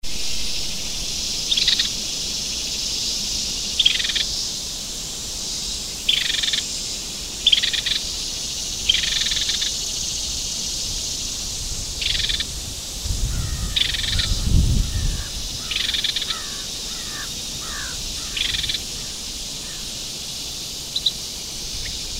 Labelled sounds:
Carolina Wren (Thryothorus ludovicianus)
- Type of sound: call
- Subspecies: ludovicianus
- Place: Rankin Bottoms, White Pine, Tennessee, United States
- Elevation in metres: 100
- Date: 2010-07-20
- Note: filtered for wind and bug noise